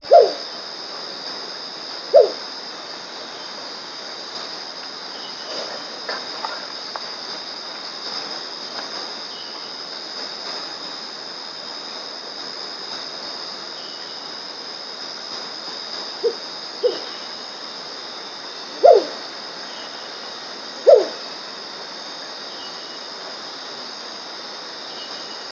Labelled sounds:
Mottled Owl (Strix virgata)
- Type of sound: song
- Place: Finca de Luis Jimenez, Esquipulas, San José, Costa Rica
- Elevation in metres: 700
- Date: 2015-10-25 22:15
- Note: Bird first calling naturally, then recording played a twice. Aprox 800m elevation, Small pasture with primary rain forest surrounding it